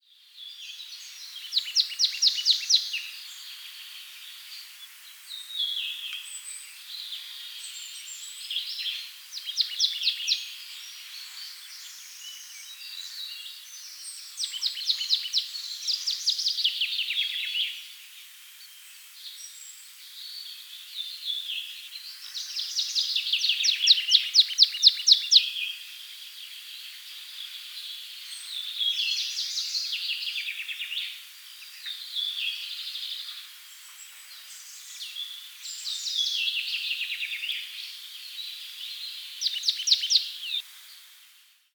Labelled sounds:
Marsh Tit (Poecile palustris)
- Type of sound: song
- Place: Verdalsora, Verdal, Nord-Trøndelag, Norway
- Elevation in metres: 60
- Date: 2015-04-19 07:00